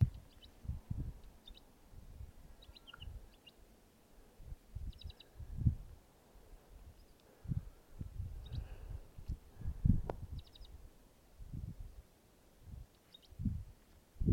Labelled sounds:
Rufous-capped Lark (Calandrella eremica)
- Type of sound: song
- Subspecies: eremica
- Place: Al Habala, Ohd Rofida, Aseer Province, Saudi Arabia
- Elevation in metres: 2400
- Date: 2020-07-11 10:00
- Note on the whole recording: Flight song; noise reduction in Audacity to reduce wind noise